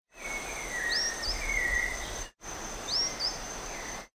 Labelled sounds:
Buff-throated Purpletuft (Iodopleura pipra)
- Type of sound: song
- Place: RPPN Serra Bonita, Camacan, Bahia., Brazil
- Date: 2009-01-21 5:43